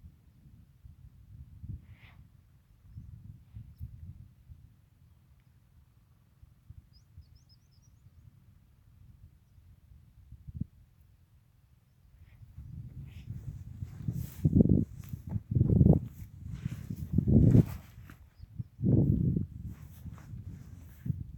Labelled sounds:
Horned Lark (Eremophila alpestris)